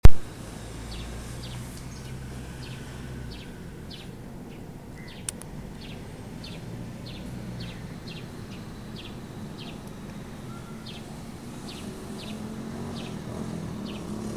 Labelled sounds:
Eurasian Tree Sparrow (Passer montanus)
- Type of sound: call, song
- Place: Petaling Jaya, Petaling, Selangor, Malaysia
- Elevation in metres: 60
- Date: 2013-04-07 15:30
- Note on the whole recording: Sounds of an Eurasian Tree Sparrow chirping just outside my bedroom, with vehicles on the main road going by. Apologies for my exclamation at the end when I saw the bird fly out across the street